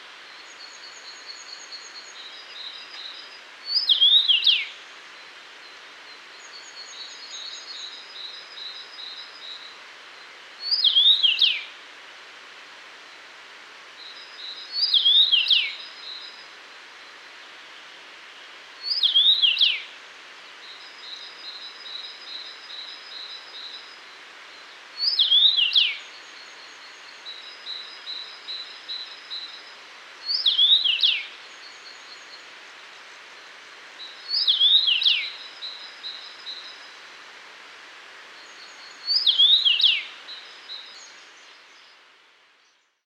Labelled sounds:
Common Rosefinch (Carpodacus erythrinus)
- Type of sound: song